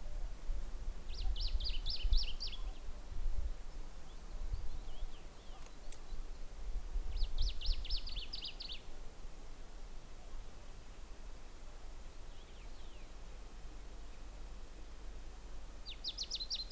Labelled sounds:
Dusky Warbler (Phylloscopus fuscatus)
- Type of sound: song